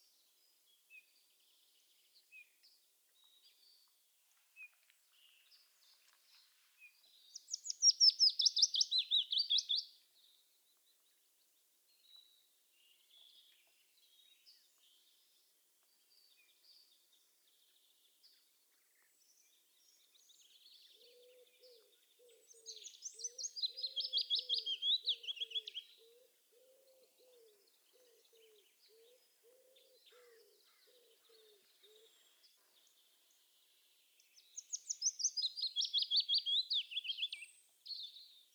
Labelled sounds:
Willow Warbler (Phylloscopus trochilus)
- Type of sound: song